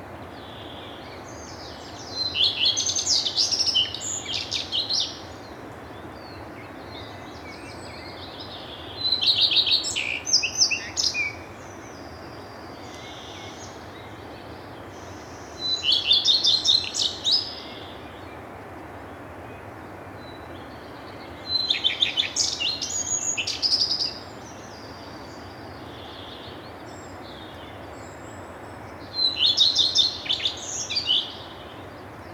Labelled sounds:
Common Redstart (Phoenicurus phoenicurus)
- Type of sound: song